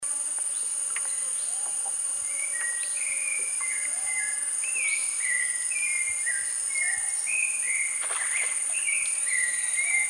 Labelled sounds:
Hauxwell's Thrush (Turdus hauxwelli)
- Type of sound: song
- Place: Cristalino Jungle Lodge, MT, Brazil
- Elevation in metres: 260
- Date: 1997-09-04 16:46
- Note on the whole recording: Rio Cristalino, upstream from lodge - recorded from boat